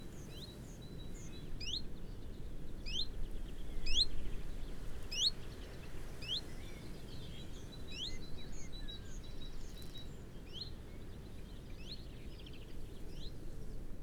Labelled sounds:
Common Chiffchaff (Phylloscopus collybita)
- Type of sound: call
- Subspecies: collybita
- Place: Ryedale District (near Helperthorpe), North Yorkshire, England, United Kingdom
- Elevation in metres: 80
- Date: 2022-04-24 05:52